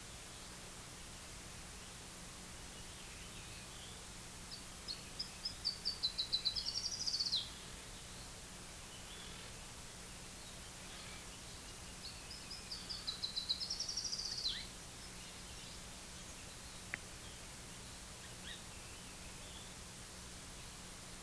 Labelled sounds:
Black-crested Warbler (Myiothlypis nigrocristata)
- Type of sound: song